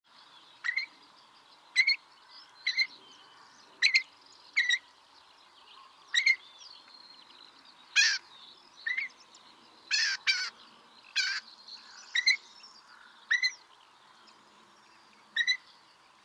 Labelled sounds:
Great Grey Shrike (Lanius excubitor)
- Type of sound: song
- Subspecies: excubitor
- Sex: male
- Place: Gmina Brochów (near Łasice), sochaczewski, mazowieckie, Poland
- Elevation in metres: 70
- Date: 2018-03-14 9:00